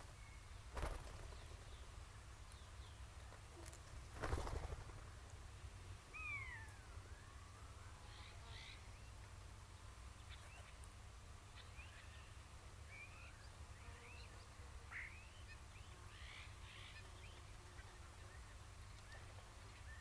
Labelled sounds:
Iberian Magpie (Cyanopica cooki)